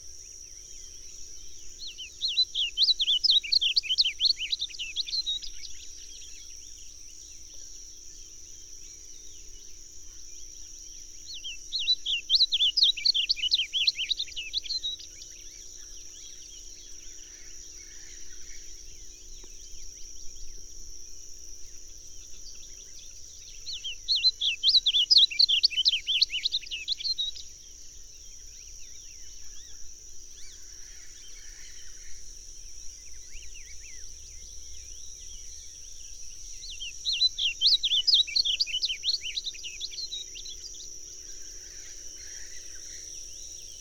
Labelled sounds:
Grey-crowned Yellowthroat (Geothlypis poliocephala)
- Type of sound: song
- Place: Matías Romero Avendaño, Oaxaca, Mexico
- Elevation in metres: 110
- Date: 2013-07-17 10:00
- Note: Tascam DR05 et Parabole Telinga mono - Amplified x7 with Audacity. Mexico, Rancho Quatro Hermano le 17 juillet 2013. Avec Manuel Grosselet